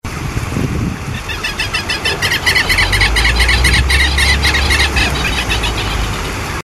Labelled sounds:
Southern Lapwing (Vanellus chilensis)
- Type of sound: call
- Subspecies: chilensis
- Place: Concón, Valparaiso, Región de Valparaíso, Chile
- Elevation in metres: 170
- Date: 2019-02-16 17:30